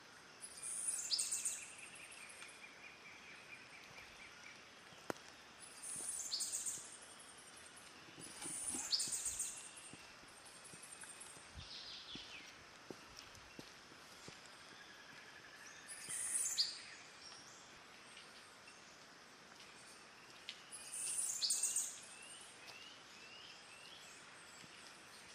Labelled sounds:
Slate-colored Seedeater (Sporophila schistacea)
- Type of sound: song
- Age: adult
- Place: Tapete verde - Parauapebas, Pará, Brazil
- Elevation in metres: 170
- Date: 2023-09-08 6:23
- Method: in the hand